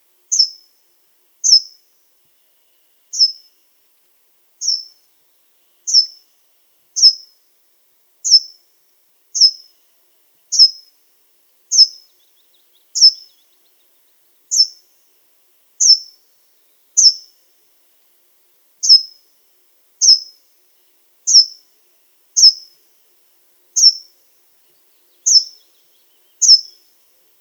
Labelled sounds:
Brambling (Fringilla montifringilla)
- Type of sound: call